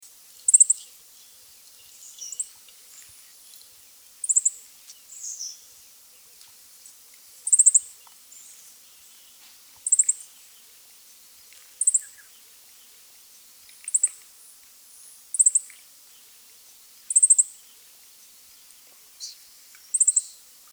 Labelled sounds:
Abyssinian Slaty Flycatcher (Melaenornis chocolatinus)
- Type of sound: call
- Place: Harenna Forest, Bale Mnts, Ethiopia
- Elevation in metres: 2400
- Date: 2015-12-15